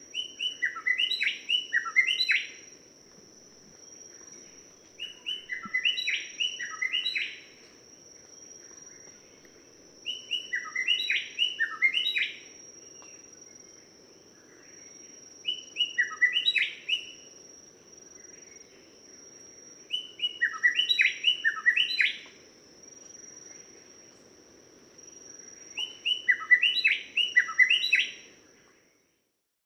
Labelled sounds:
Fiji Whistler (Pachycephala vitiensis)
- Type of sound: song